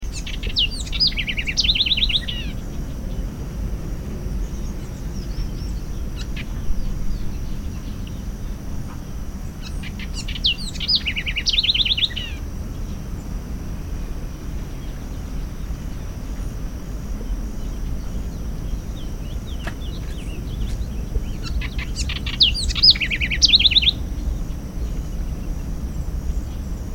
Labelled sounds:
House Wren (Troglodytes aedon)
- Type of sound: song
- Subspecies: musculus
- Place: Minatitlan, refineria de SAnta Alejandrina, Veracruz, Mexico
- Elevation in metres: 40
- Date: 2013-03-29 08:30